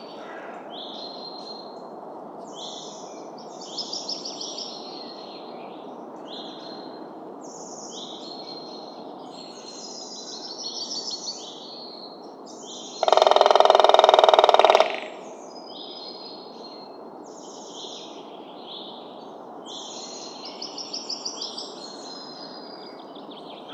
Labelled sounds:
Grey-headed Woodpecker (Picus canus)